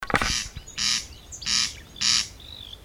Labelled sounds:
Corn Crake (Crex crex)
- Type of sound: call
- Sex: male
- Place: Famulki Krolewskie, Gmina Brochów, sochaczewski, mazowieckie, Poland
- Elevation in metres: 70
- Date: 2017-05-30 09:00